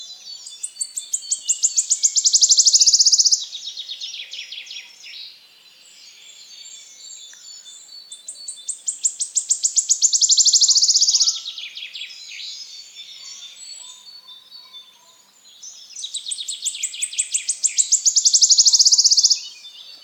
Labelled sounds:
Wood Warbler (Phylloscopus sibilatrix)
- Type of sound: song
- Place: Kapellen, Antwerpen, Vlaanderen, Belgium
- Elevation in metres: 20
- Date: 2020-05-03 00:00